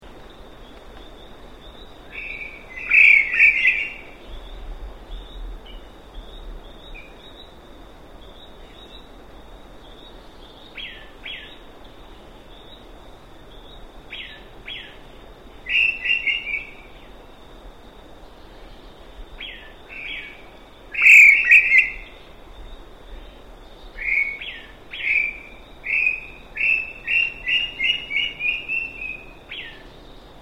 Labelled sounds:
Brown Tinamou (Crypturellus obsoletus)
- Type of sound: Song
- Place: Miguelito, Cochabamba, Bolivia
- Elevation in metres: 1400
- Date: 1992-09-08